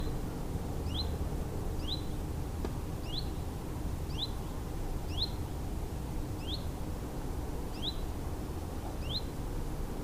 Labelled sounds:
Common Chiffchaff (Phylloscopus collybita)
- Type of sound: call
- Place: Hobro, Mariagerfjord Municipality, North Denmark Region, Denmark
- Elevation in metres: 20
- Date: 2022-08-08 19:29